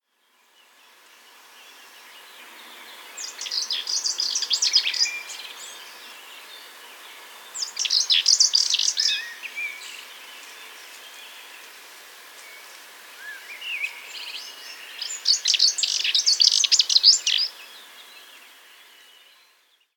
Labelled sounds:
Moltoni's Warbler (Curruca subalpina)
- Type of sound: song
- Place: Valsamoggia (near Monteveglio Alto), Bologna, Emilia-Romagna, Italy
- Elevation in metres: 180
- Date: 2019-05-12 07:00